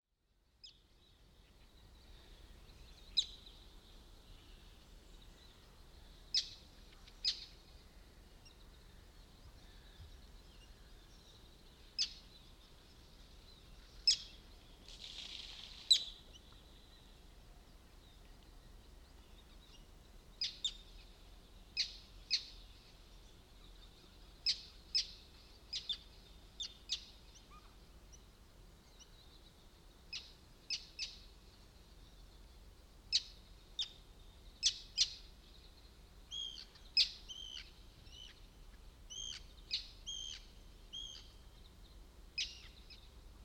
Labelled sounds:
Arctic Tern (Sterna paradisaea)
- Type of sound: call, flight call
- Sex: female, male
- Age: adult
- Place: Hällögern; Västerbotten, Sweden
- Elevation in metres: 0
- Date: 2022-07-09 16:00